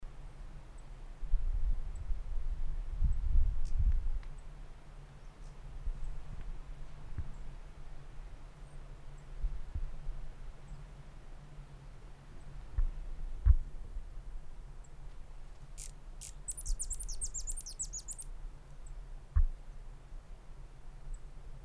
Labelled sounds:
Tyrian Metaltail (Metallura tyrianthina)
- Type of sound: song
- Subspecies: districta
- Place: Laguna #3, Complejo de Lagunas de Sevilla, Sierra Nevada de Santa Marta, Ciénaga, Magdalena, Colombia
- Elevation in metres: 3744
- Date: 2015-12-13 07:30
- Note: FEMALE December 2015 expedition to the highlands of the Sierra Nevada de Santa Marta to look for Blue-bearded Helmetcrest (Oxypogon cyanolaemus) My expedition photos clicking HERE Sebastian's expedition photos clicking HERE